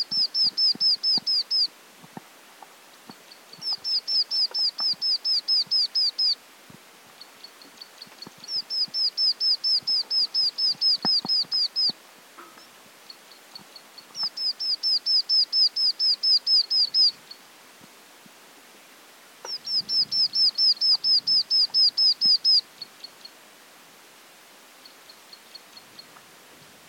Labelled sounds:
Rufous-eared Warbler (Malcorus pectoralis)
- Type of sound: call